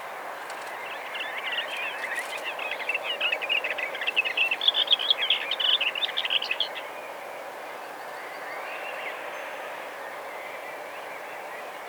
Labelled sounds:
Booted Warbler (Iduna caligata)
- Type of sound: song